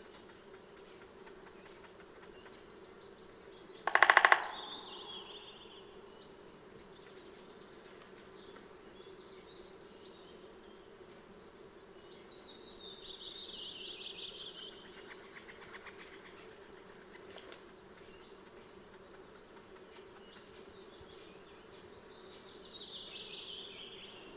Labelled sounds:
Eurasian Three-toed Woodpecker (Picoides tridactylus)